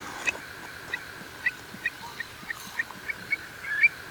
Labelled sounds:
Eurasian Stone-curlew (Burhinus oedicnemus)
- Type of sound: call
- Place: Montiano, Grosseto, Italy
- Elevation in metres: 200
- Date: 2009-04-10 21:00
- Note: a series of 'whit' calls and a final whistle